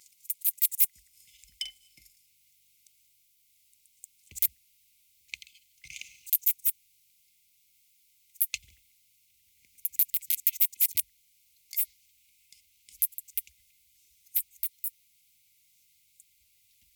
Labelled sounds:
Ornate Bright Bush-cricket (Poecilimon ornatus)
- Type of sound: calling song
- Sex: male
- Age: adult
- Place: Serrai, Vrontou-Geb. bei Lailias, Greece
- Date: 1979-08-16
- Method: studio recording
- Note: Filename: poor7913.wav; tape no.: U14g; Abwehrlaute von 2 Tieren